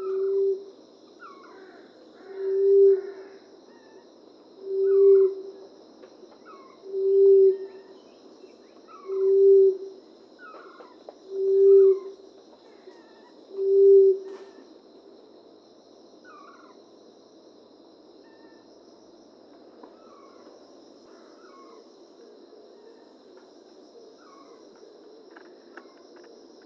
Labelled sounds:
Common Emerald Dove (Chalcophaps indica)